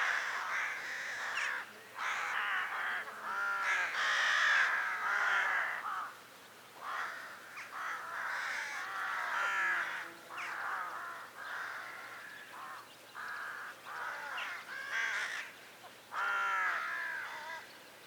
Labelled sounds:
Rook (Corvus frugilegus)